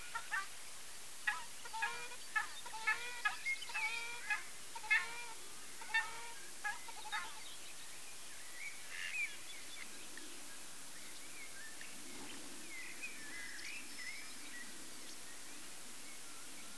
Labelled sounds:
Ruddy Shelduck (Tadorna ferruginea)